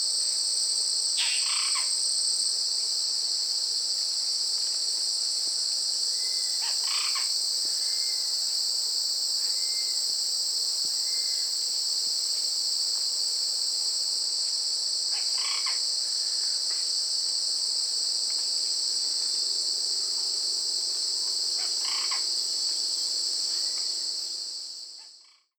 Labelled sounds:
Black-bellied Cuckoo (Piaya melanogaster)
- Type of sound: call
- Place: Reserva Natural Palmarí, Rio Javarí, AM, Brazil
- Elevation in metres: 80
- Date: 2020-10-20 12:00